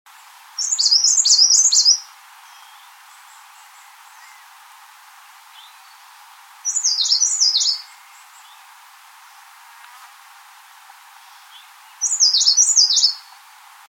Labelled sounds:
Davison's Leaf Warbler (Phylloscopus intensior)
- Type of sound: song
- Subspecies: muleyitensis
- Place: Tambon Tha Sala, Amphoe Phu Ruea, Chang Wat Loei, Thailand
- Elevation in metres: 1500
- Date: 2017-01-13 10:30